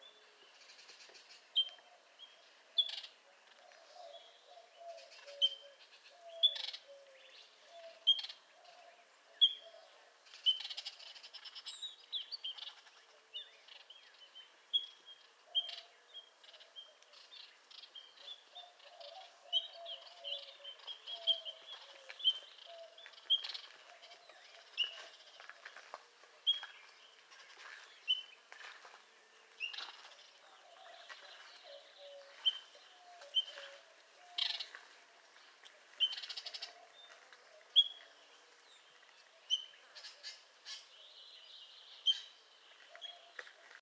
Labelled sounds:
Streak-backed Oriole (Icterus pustulatus)
- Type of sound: song